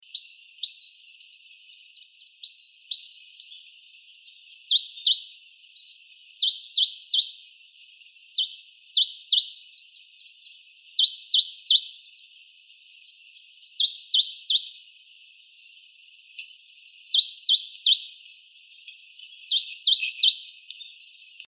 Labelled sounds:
Yellow-bellied Tit (Pardaliparus venustulus)
- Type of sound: call, song
- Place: Wuling Shan Nature Reserve, Hebei Province, China
- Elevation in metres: 1800
- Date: 2021-06-19 04:55